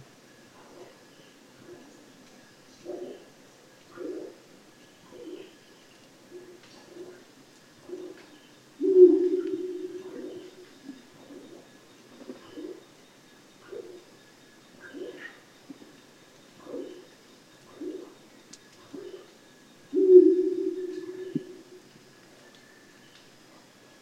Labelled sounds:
Vermiculated Fishing Owl (Scotopelia bouvieri)
- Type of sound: song